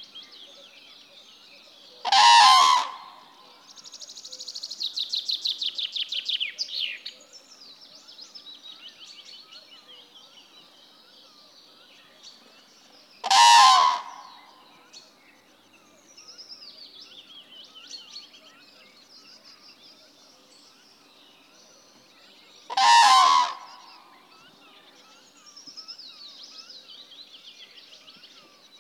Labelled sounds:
Common Crane (Grus grus)